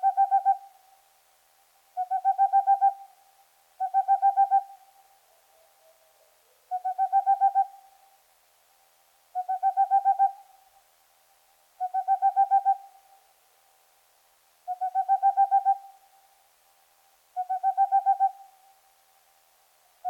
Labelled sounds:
Boreal Owl (Aegolius funereus)
- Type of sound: song